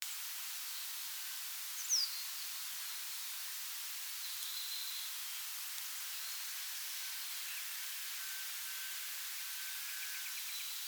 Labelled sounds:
Audubon's Warbler (Setophaga auduboni)
- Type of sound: song
- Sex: male
- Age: adult
- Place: Columbia Childrens Arboretum, Portland, Multnomah County, Oregon, United States
- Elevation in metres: 0
- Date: 2020-04-09 13:41